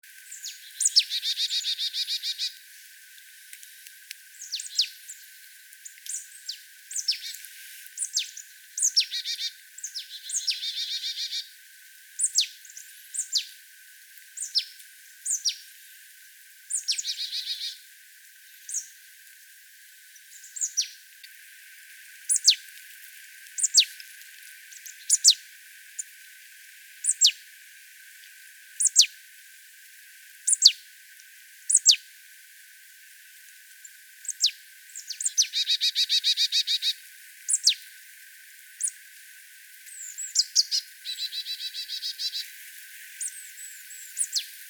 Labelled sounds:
Marsh Tit (Poecile palustris)
- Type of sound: call
- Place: Cheboksary, gorod Cheboksary, Республика Чувашская - Чувашия, Russian Federation
- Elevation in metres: 190
- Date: 2014-03-25 16:00